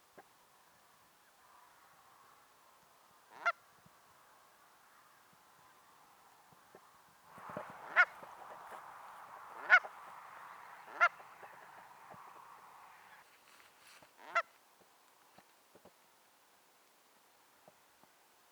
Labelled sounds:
Barnacle Goose (Branta leucopsis)